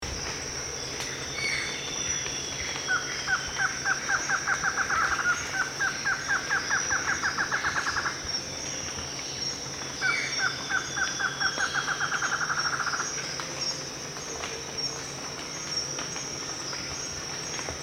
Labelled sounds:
Natterer's Slaty Antshrike (Thamnophilus stictocephalus)
- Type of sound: song
- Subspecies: stictocephalus
- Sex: female, male, uncertain
- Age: adult
- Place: Parauapebas, Para, Brazil
- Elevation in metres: 440
- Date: 2020-02-29 07:00